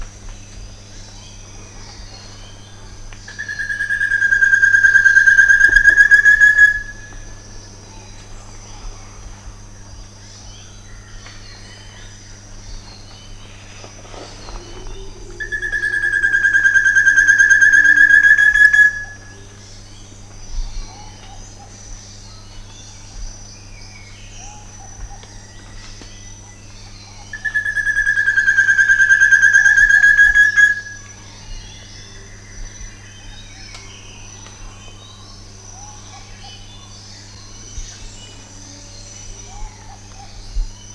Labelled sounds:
Black-headed Antthrush (Formicarius nigricapillus)
- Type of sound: song
- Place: Bilsa Research Station, Ecuador
- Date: 2002-10-11 07:40
- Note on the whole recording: Distance to mike: 10 m. Response to playback. Bird approached on playback. long series of songs given by single bird. Habitat: Evergreen foothill forest, Ridge-top. Ref: EC06A146